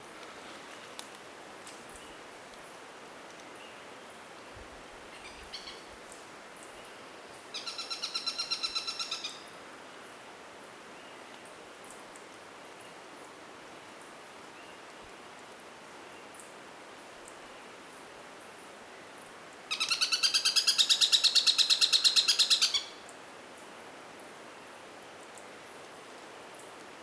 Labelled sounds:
Chilean Hawk (Accipiter chilensis)
- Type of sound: alarm call
- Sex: female, male
- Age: juvenile
- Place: Contulmo (near Los Notros), Arauco, Bío Bío, Chile
- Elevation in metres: 220
- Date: 2014-02-20 15:30
- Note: Male and female juveniles alarm call near nest